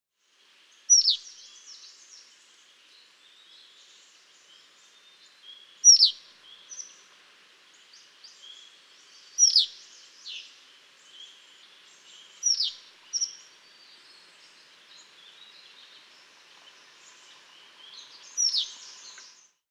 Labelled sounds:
Whiskered Yuhina (Yuhina flavicollis)
- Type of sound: call
- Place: Eagle Nest, Bompu camp area, Arrunachal Pradesh, India
- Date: 2018-04-01 10:30